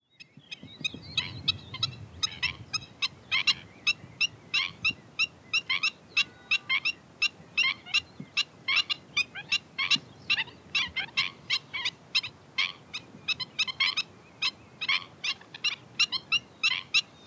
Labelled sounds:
Black-winged Stilt (Himantopus himantopus)
- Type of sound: call, flight call
- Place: Salinas da Ribeira do Almargem, Tavira, Faro, Portugal
- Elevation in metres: 0
- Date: 2020-05-09 09:52